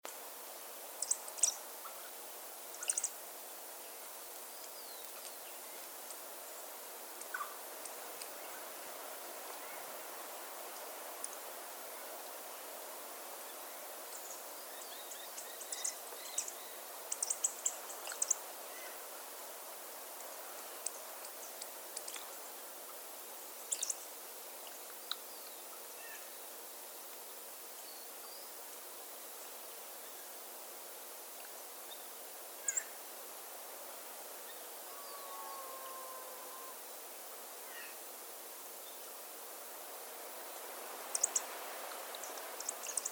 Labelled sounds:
Cinereous Tyrant (Knipolegus striaticeps)
- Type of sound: song
- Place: Agua Blanca, Santa Cruz, Bolivia
- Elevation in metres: 500
- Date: 2001-09-25 09:00
- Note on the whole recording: Natural song from a male perched about 5m up in chaco woodland. Overcast and remarkably cool weather. This bird would give the high, thin notes while perched, then depart the perch and perform a 'swan dive' at the bottom of which it gave the deeper gulping sound, then return to the perch to continue with the higher notes